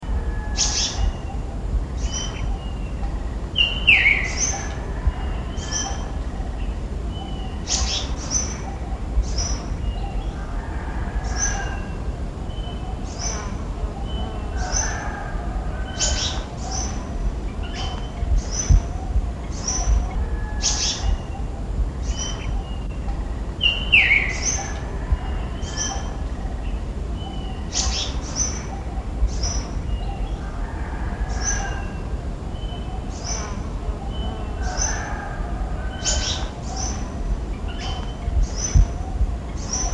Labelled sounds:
Blue-headed Fantail (Rhipidura cyaniceps)
- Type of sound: song
- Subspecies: cyaniceps
- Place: Mount Makiling, Luzon, Philippines
- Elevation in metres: 1000
- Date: 1999-03-07 07:00